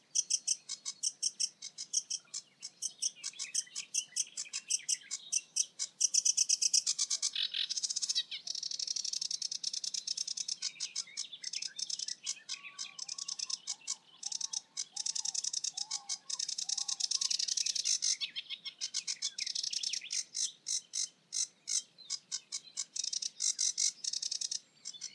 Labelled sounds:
Sedge Warbler (Acrocephalus schoenobaenus)
- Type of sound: song